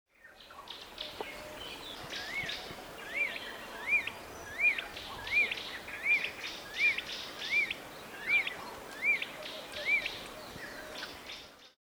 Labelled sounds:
Pallid Honeyguide (Indicator meliphilus)
- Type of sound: song
- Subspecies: meliphilus
- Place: Marich Pass Field Studies Centre, Kenya
- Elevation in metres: 950
- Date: 2017-12-08 10:30